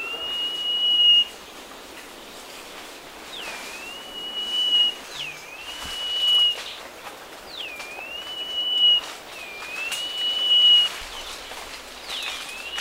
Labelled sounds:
Crossley's Vanga (Mystacornis crossleyi)
- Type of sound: song